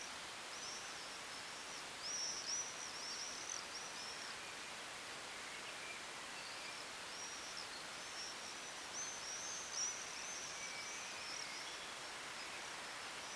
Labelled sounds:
Common Swift (Apus apus)